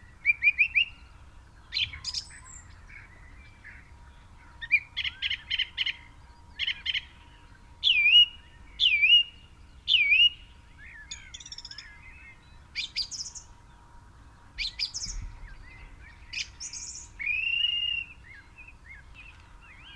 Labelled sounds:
Song Thrush (Turdus philomelos)
- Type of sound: song